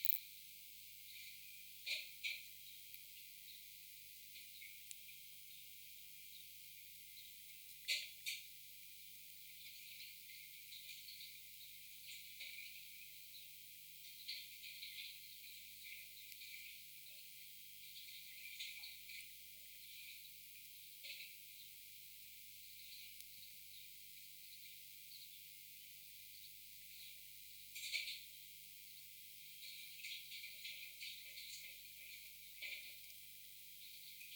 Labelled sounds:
Cyprian Plump Bush-cricket (Isophya mavromoustakisi)
- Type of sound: calling song